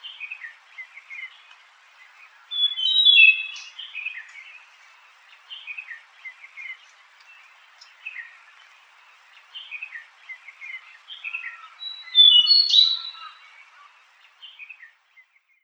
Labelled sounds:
White-tailed Robin (Myiomela leucura)
- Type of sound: song